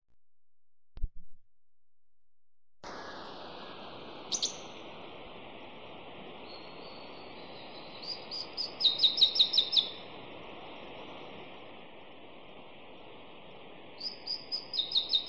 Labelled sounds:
Dull-mantled Antbird (Sipia laemosticta)
- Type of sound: song
- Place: Altos del Maria, Panama
- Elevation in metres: 550
- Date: 2011-04-13 09:30
- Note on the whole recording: 2 males